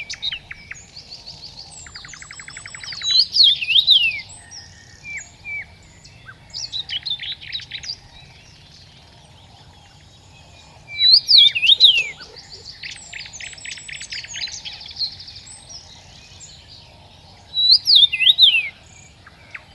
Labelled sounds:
Common Rosefinch (Carpodacus erythrinus)
- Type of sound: call